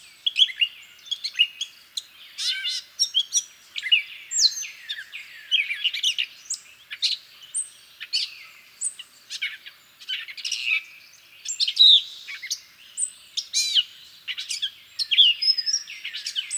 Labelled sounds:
Grey Catbird (Dumetella carolinensis)